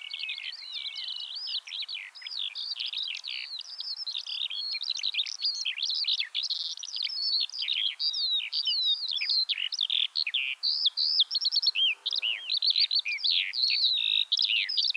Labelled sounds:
Eurasian Skylark (Alauda arvensis)